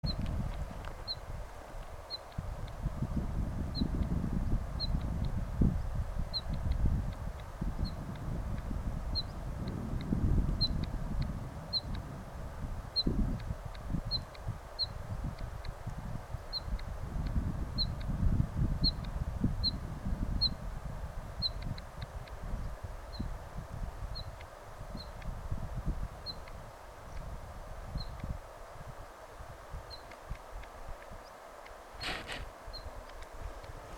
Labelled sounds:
Bluethroat (Luscinia svecica)
- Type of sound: alarm call
- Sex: female
- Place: Momskiy Natsional'nyy Ulus, Sakha Republic, Russian Federation
- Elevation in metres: 1200
- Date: 2021-07-04 16:30